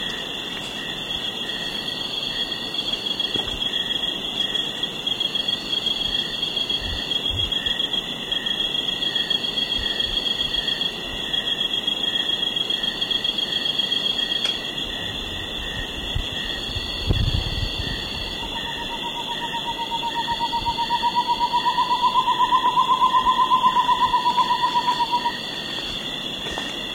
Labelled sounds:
Rufescent Screech Owl (Megascops ingens)